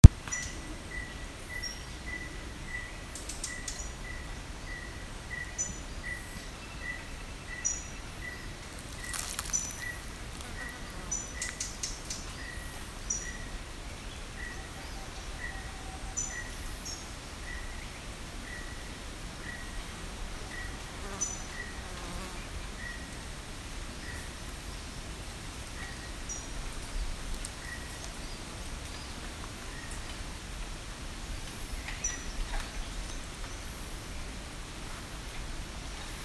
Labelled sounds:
Pale-legged Leaf Warbler (Phylloscopus tenellipes)
- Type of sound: call
- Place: Kaeng Krachen National Park, Khao Pakarang, KM 7-12, Phetchaburi, Thailand
- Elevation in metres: 340
- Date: 2019-01-08 09:30